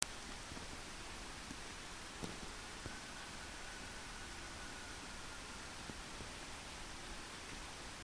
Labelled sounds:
Schwartz's Antthrush (Chamaeza turdina)
- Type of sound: song
- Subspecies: undescribed
- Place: La Aurora, Serrania de los Yariguies, Galan, Santander, Colombia
- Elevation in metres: 2750